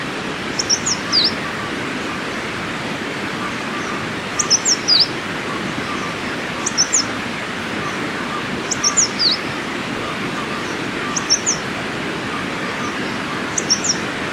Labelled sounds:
Blyth's Leaf Warbler (Phylloscopus reguloides)
- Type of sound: call
- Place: Lulang, Xizang, China
- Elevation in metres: 2900
- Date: 2014-07-15 10:30